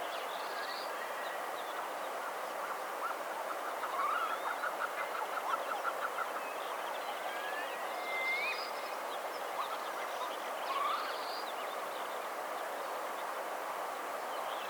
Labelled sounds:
Altai Snowcock (Tetraogallus altaicus)